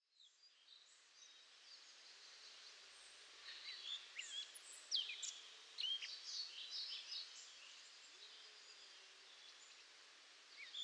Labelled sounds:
Eurasian Blackcap (Sylvia atricapilla)
- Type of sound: song
- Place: Hoenderloo, Apeldoorn, Gelderland, Netherlands
- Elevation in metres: 60
- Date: 2022-05-11 08:34